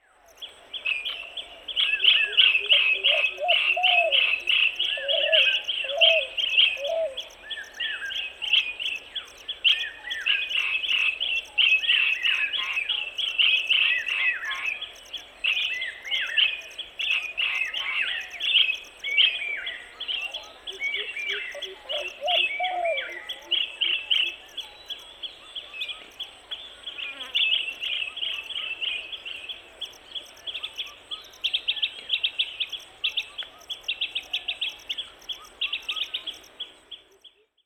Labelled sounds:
Chestnut-headed Bee-eater (Merops leschenaulti)
- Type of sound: call
- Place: Chitwan (near Ratnanagar), Narayani, Central Region, Nepal
- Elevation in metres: 190
- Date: 2012-03-29 09:00